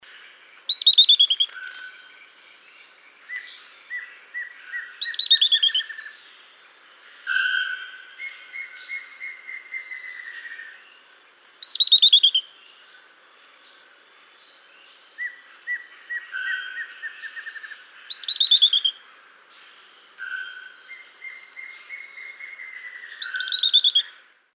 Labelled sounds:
Scaled Antbird (Drymophila squamata)
- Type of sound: song
- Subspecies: stictocorypha
- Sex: female, male
- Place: Ubatuba, SP. Folha Seca, Brazil
- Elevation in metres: 30
- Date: 2003-08-25 08:12
- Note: Coastal humid forest. Calls by female and song by male in background